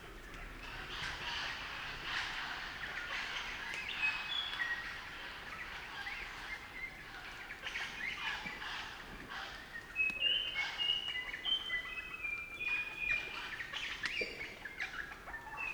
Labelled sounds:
Crimson Rosella (Platycercus elegans)